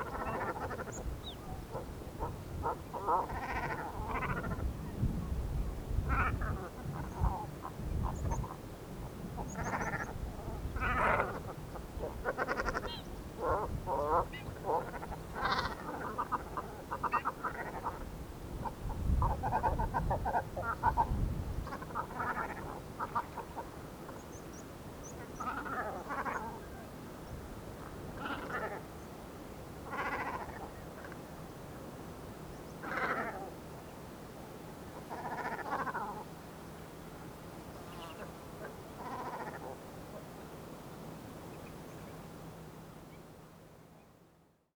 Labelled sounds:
Great Cormorant (Phalacrocorax carbo)
- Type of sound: call